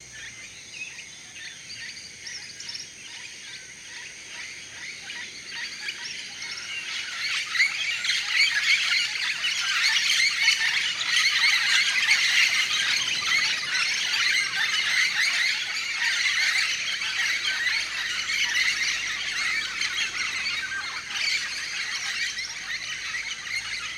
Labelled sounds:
Red-lored Amazon (Amazona autumnalis)
- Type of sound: flight call
- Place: Bahía Drake, Provincia de Puntarenas, Costa Rica
- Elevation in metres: 10
- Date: 2018-03-08 05:30
- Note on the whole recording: flock flying from roost